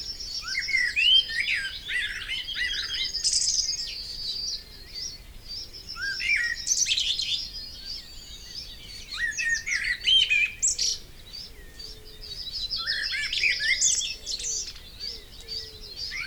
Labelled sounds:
Willow Warbler (Phylloscopus trochilus)